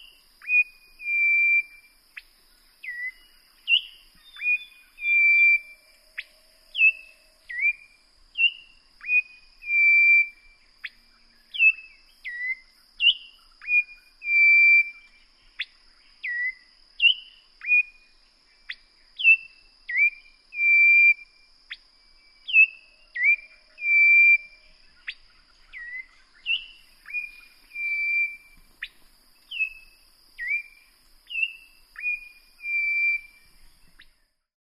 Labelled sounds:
Pale-breasted Illadopsis (Illadopsis rufipennis)